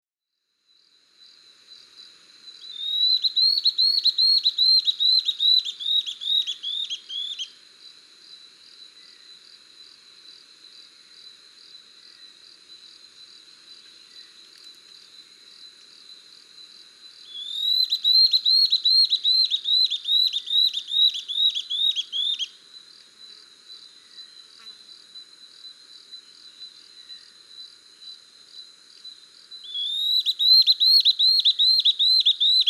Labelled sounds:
Spotted Antbird (Hylophylax naevioides)
- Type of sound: song
- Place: Las Heliconias Lodge, Alajuela, Costa Rica
- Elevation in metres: 800
- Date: 2010-03-24 16:00